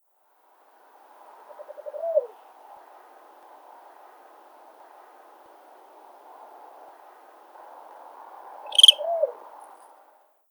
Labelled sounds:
Southern White-faced Owl (Ptilopsis granti)
- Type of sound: call
- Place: Makhado, Far North, Limpopo, South Africa
- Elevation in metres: 1000
- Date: 2019-10-12 05:00
- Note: Calling from leafy tree